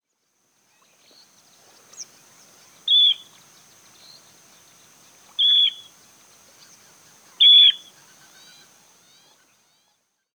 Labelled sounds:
Dunlin (Calidris alpina)
- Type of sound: call
- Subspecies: sakhalina
- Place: Jiuduansha Wetland National Nature Reserve, Shanghai, China
- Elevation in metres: 0
- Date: 2023-09-08 05:35